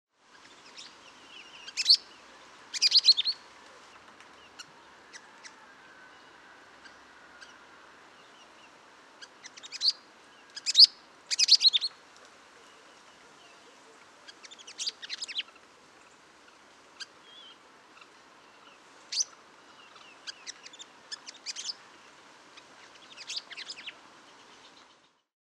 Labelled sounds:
African Paradise Flycatcher (Terpsiphone viridis)
- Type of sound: call
- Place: Negash lodge, Ethiopia
- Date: 2015-12-21 7:00